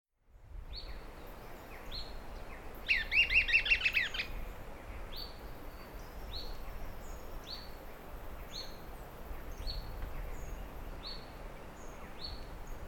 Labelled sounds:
Black-capped Piprites (Piprites pileata)
- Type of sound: song
- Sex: male
- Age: adult
- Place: Estrada do Pico do Diamante, Campos do Jordão, São Paulo, Brazil
- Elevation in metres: 1800
- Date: 2013-02-12 09:00